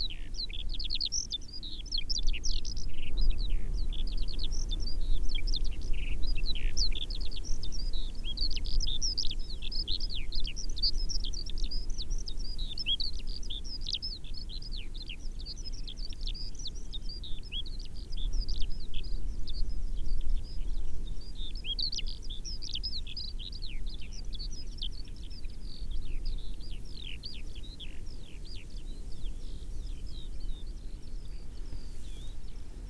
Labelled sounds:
Eurasian Skylark (Alauda arvensis)
- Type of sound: song